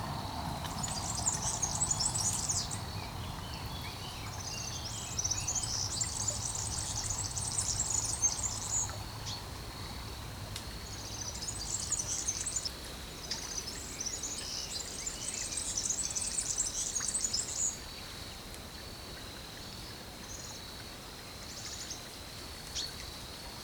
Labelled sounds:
European Serin (Serinus serinus)
- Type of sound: song
- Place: Santiago (near Tavira), Tavira, Faro, Portugal
- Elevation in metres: 10
- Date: 2019-02-07 17:04